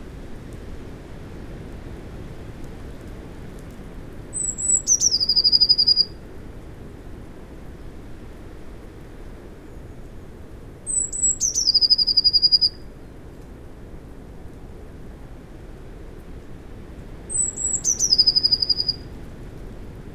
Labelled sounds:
Eurasian Blue Tit (Cyanistes caeruleus)
- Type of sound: song